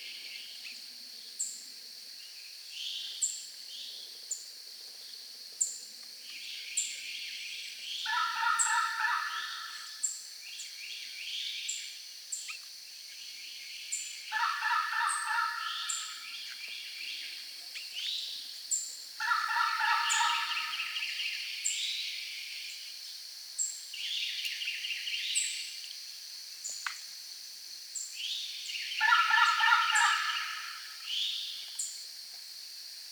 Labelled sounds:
American Crow (Corvus brachyrhynchos)
- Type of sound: call